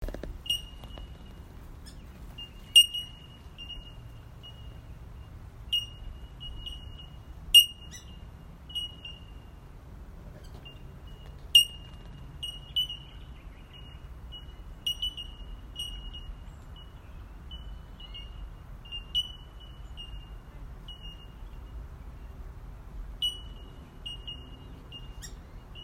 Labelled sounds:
Bell Miner (Manorina melanophrys)
- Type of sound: song
- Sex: male
- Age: adult
- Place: Weir Reserve (near Penrith), Penrith City Council, New South Wales, Australia
- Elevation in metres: 30
- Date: 2019-11-16 17:00
- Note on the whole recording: Several Bell Miner calling in the canopy. Windy but warm 31c